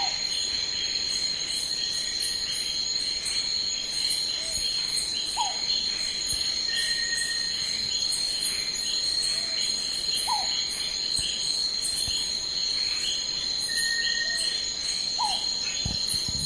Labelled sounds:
Luzon Hawk-Owl (Ninox philippensis)
- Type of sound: song